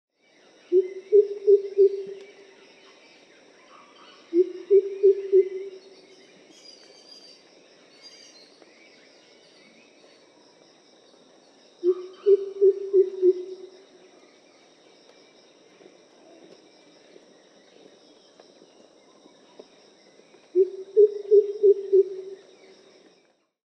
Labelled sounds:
Greater Coucal (Centropus sinensis)
- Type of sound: song
- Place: Kudawa area, Sri Lanka
- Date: 2016-04-01 7:00